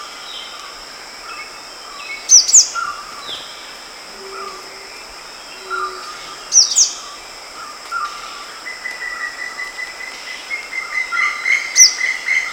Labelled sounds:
Purple-rumped Sunbird (Leptocoma zeylonica)
- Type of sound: call
- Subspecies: zeylonica
- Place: Thurusevana Road, Ratnapura, Sabaragamuwa Province, Sri Lanka
- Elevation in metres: 320
- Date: 2016-12-03 07:00